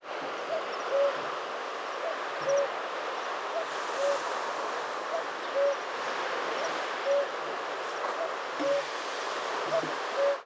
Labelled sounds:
Common Cuckoo (Cuculus canorus)
- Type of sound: song
- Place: Gyles Quay, Louth, County Louth, Ireland
- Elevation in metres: 10
- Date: 2023-05-07 15:00